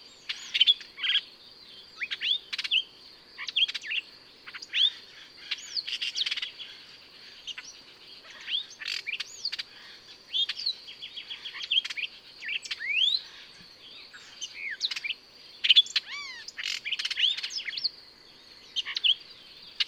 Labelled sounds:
Hooded Oriole (Icterus cucullatus)
- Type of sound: dawn song